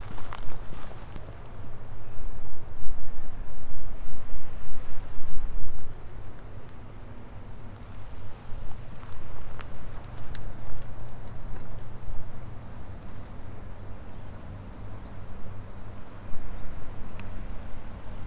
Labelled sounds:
Tree Pipit (Anthus trivialis)
- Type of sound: flight call
- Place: Carolles, Manche, Normandie, France
- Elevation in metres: 40
- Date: 2020-08-20 09:30
- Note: 2 types de cris